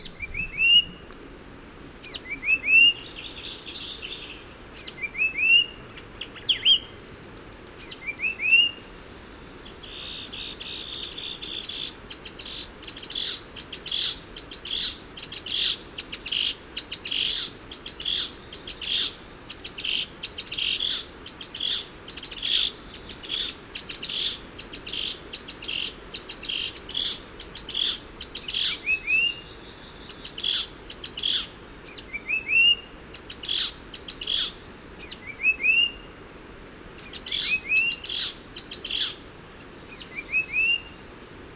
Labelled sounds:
Red-tailed Vanga (Calicalicus madagascariensis)
- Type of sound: call, song
- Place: Andohahela National Park, Manangotsy area, Madagascar
- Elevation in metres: 340
- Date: 2017-11-22 07:00